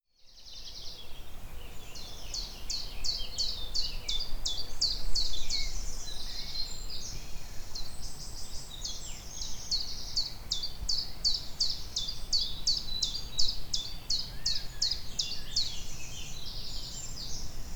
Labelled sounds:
Common Chiffchaff (Phylloscopus collybita)
- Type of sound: song
- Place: San Marco dei Cavoti, Provincia di Benevento, Campania, Italy
- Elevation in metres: 700
- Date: 2016-04-30 07:00